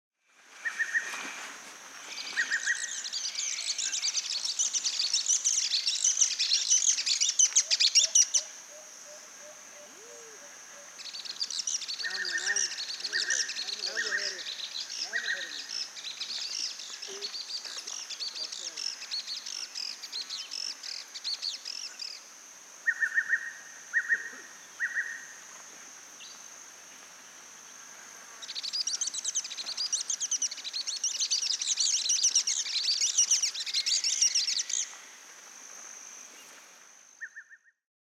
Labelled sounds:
Mountain Swiftlet (Aerodramus hirundinaceus)
- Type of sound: call
- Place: Mananda Ridge, Hegigio Basin, Southern Highlands Province, Papua New Guinea
- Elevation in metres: 1730
- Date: 2008-12-18 09:00